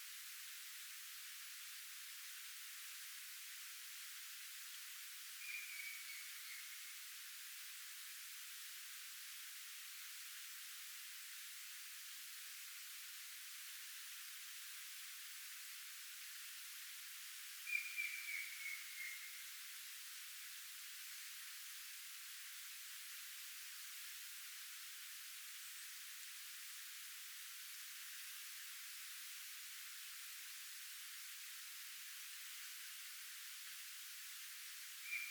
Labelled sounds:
Grey-headed Woodpecker (Picus canus)
- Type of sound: call